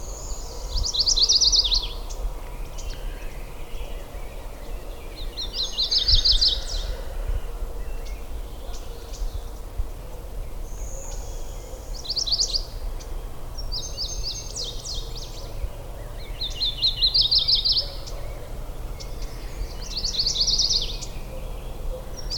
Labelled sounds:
Chestnut-sided Warbler (Setophaga pensylvanica)
- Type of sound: song
- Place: Michigan, Port Huron SGA, United States
- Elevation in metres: 250
- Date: 2008-05-29